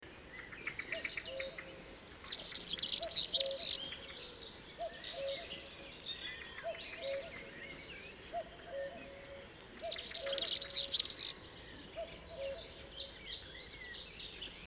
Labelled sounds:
European Serin (Serinus serinus)
- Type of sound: song
- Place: Björket, Kivik, Skåne, Sweden
- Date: 2009-05-17